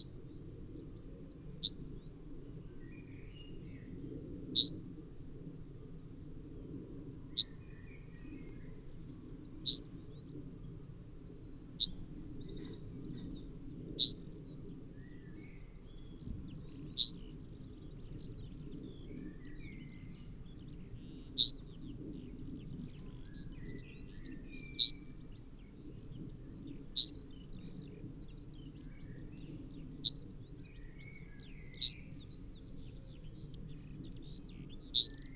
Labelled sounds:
Yellowhammer (Emberiza citrinella)
- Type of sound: call